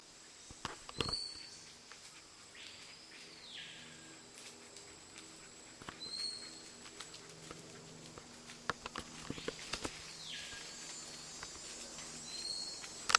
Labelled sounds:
Dusky Purpletuft (Iodopleura fusca)
- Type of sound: call
- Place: Matoury, sentier du Lac des Américains, French Guiana
- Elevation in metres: 20
- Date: 2017-03-01 11:00